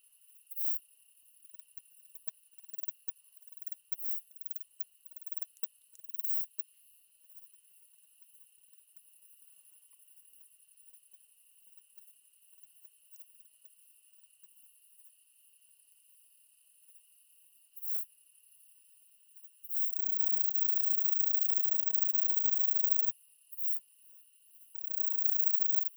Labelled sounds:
Alpine Saddle-backed Bush-cricket (Ephippiger terrestris)
- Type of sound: calling song